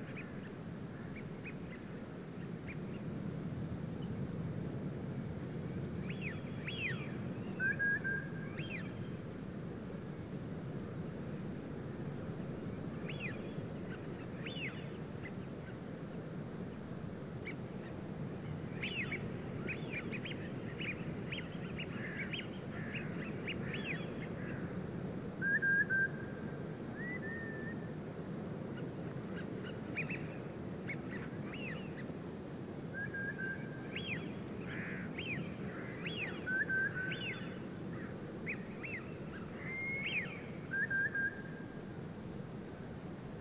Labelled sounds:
Redwing (Turdus iliacus)
- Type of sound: nocturnal flight call